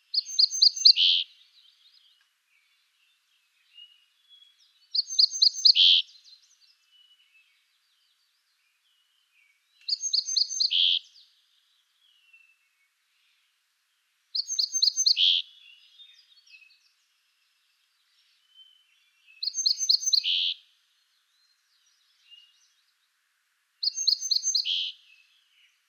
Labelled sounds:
Yellow-eyed Junco (Junco phaeonotus)
- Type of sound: song